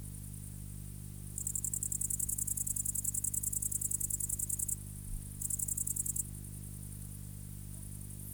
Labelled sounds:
Great Green Bush-cricket (Tettigonia viridissima)
- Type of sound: calling song
- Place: Karditsa, 3 km sso Ano Ktimeni, Greece
- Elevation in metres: 700
- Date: 1993-06-13